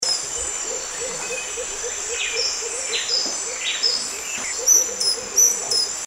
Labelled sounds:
Lesson's Motmot (Momotus lessonii)
- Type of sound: call
- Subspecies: lessonii
- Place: Bosque del Rio Tigre Lodge, Osa Peninsula, Costa Rica
- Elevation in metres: 100
- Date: 2012-07-02
- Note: a couple of distant birds near the lodge